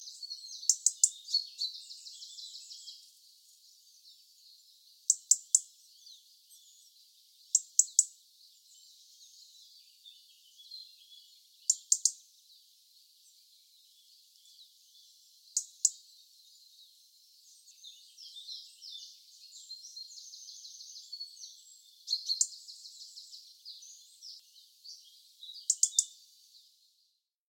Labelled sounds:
European Robin (Erithacus rubecula)
- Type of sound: call
- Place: Bern BE, Switzerland
- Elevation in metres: 550
- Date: 2014-04-10 06:30